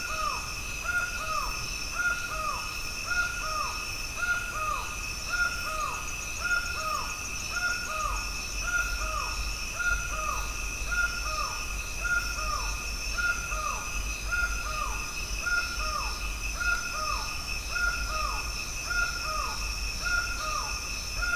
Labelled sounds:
Laughing Falcon (Herpetotheres cachinnans)
- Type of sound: song